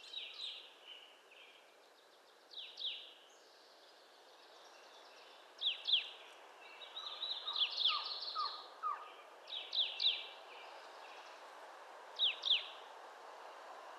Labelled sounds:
Olive Warbler (Peucedramus taeniatus)